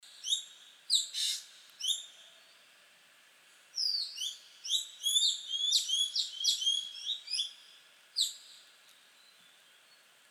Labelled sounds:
Hair-crested Drongo (Dicrurus hottentottus)
- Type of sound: song
- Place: Huangshan City, Anhui, China
- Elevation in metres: 600
- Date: 2012-06-29 05:08